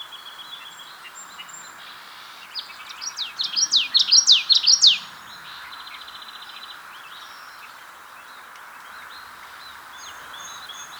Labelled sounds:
Common Yellowthroat (Geothlypis trichas)
- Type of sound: song